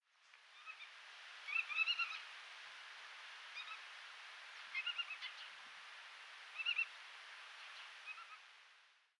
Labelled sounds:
Bar-tailed Godwit (Limosa lapponica)
- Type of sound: flight call
- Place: Kerkwerve, Schouwen-Duiveland, Zeeland, Netherlands
- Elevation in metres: 0
- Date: 2020-04-28 17:51
- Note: Migrating flock